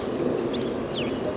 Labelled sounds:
Water Pipit (Anthus spinoletta)
- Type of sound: flight call
- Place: Corbreuse, Essonne, Île-de-France, France
- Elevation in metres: 150
- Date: 2020-01-18 09:00